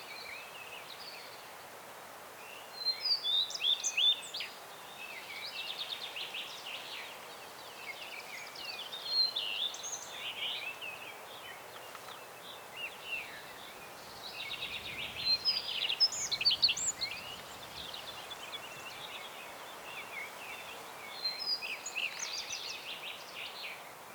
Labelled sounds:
Common Redstart (Phoenicurus phoenicurus)
- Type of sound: song